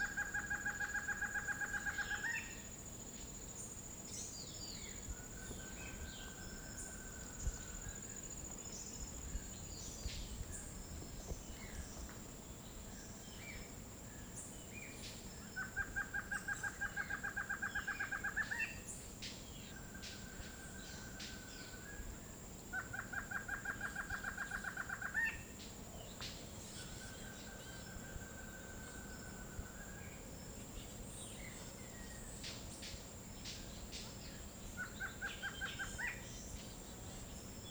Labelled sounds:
Black-crowned Antshrike (Thamnophilus atrinucha)
- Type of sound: song